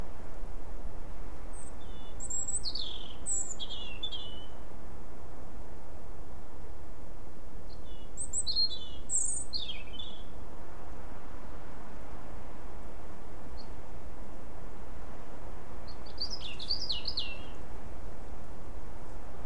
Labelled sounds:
European Robin (Erithacus rubecula)
- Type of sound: song
- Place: Saint-Vincent, Aosta Valley, Aosta, Italy
- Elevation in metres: 1600
- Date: 2021-05-07 20:30